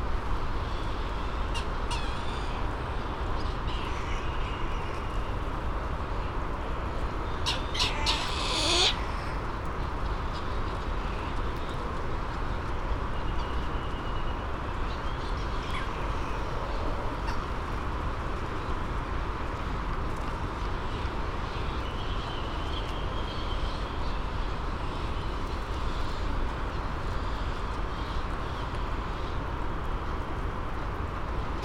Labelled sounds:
Bonin Petrel (Pterodroma hypoleuca)